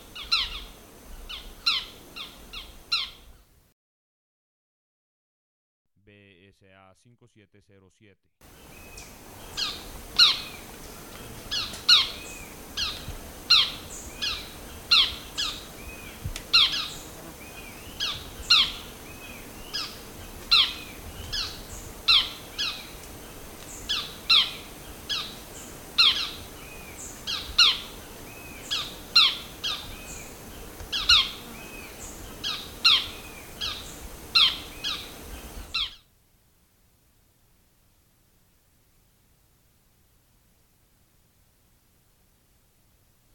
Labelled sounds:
Saffron-crested Tyrant-Manakin (Neopelma chrysocephalum)